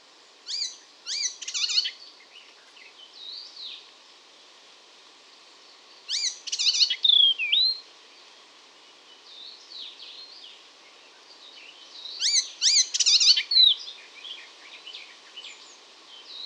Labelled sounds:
Icterine Warbler (Hippolais icterina)
- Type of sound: call, song
- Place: Tähtvere Parish, Tartu maakond, Estonia
- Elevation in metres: 30
- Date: 2020-07-05 21:00